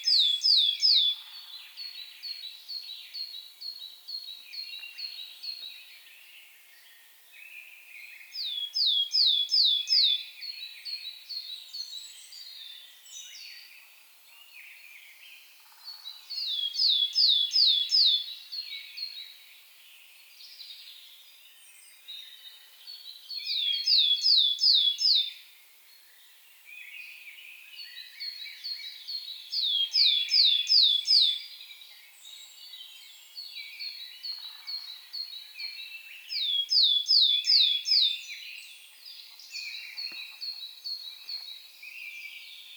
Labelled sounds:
Willow Tit (Poecile montanus)